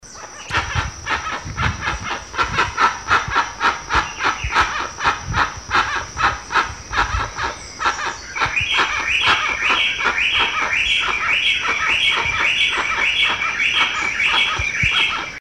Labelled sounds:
Dusky-legged Guan (Penelope obscura)
- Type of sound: alarm call
- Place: Córrego Bebedouro, Patrocínio, Minas Gerais state, Brazil
- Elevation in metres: 1000
- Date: 2007-12-03 07:30